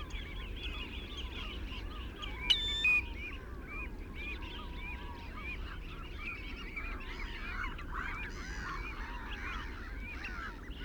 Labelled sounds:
Black-headed Gull (Chroicocephalus ridibundus)
- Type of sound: call